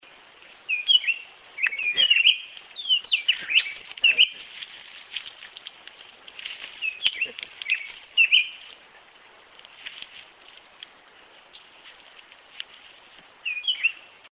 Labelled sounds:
Grey-breasted Wood Wren (Henicorhina leucophrys)
- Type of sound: song
- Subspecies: leucophrys
- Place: Parque Nacional Podocarpus, San Francisco, Zamora Chinchipe, Ecuador
- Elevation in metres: 2140
- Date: 2010-03-02 07:00